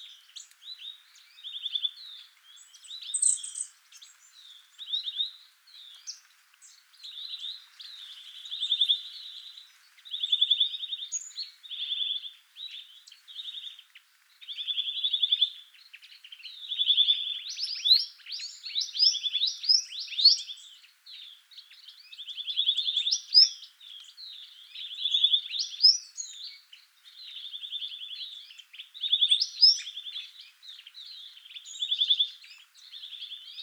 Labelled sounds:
Long-tailed Minivet (Pericrocotus ethologus)
- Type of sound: song